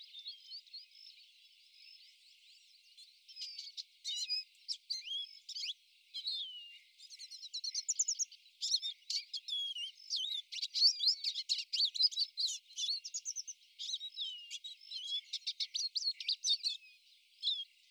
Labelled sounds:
Lesser Goldfinch (Spinus psaltria)
- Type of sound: song